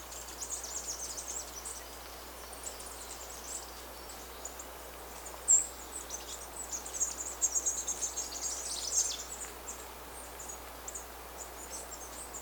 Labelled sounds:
Citrine Warbler (Myiothlypis luteoviridis)
- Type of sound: song